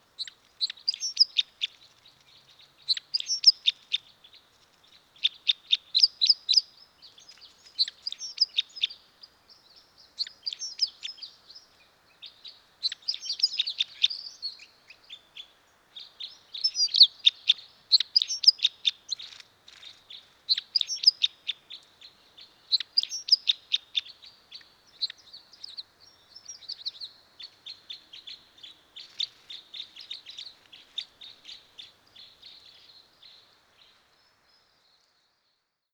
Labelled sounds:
Red Crossbill (Loxia curvirostra)
- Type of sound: song